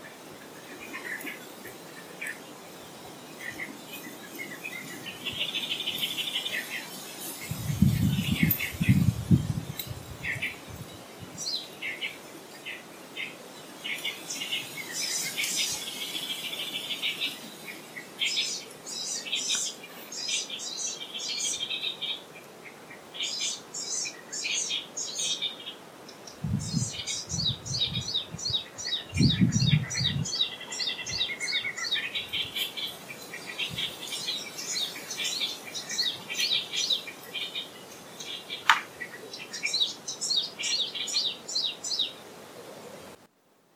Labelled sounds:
Northern Brownbul (Phyllastrephus strepitans)
- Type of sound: call
- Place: Chale Island, Kwale, Kenya
- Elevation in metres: 10
- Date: 2017-07-28 11:08
- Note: Recorded with iPhone 5S. Amplified and filtered with Audacity. Dense scrub on coral rag